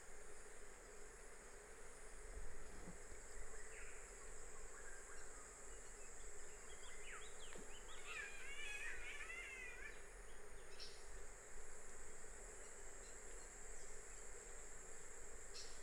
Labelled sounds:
Black-eared Catbird (Ailuroedus melanotis)
- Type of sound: song
- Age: adult
- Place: Portland Roads Road, Australia
- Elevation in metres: 50
- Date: 2021-01-21 08:30
- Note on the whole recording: Solitary bird largely hidden in wet rainforest foliage at about 15m height and at about 40 m away